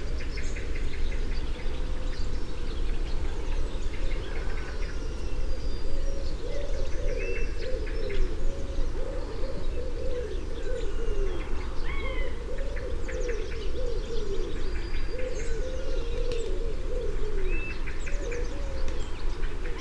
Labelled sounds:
Common Buzzard (Buteo buteo)
- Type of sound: call